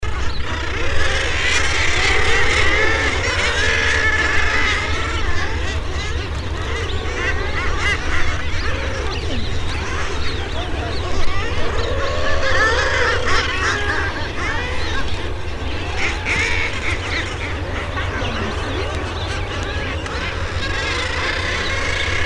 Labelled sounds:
Common Murre (Uria aalge)
- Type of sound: call
- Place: Seahouses, Northumberland, England, United Kingdom
- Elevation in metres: 0
- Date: 2012-05-28 11:55